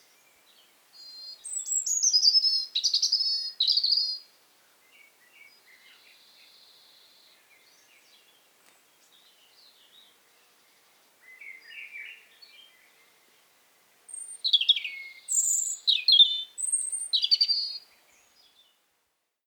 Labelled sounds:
European Robin (Erithacus rubecula)
- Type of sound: song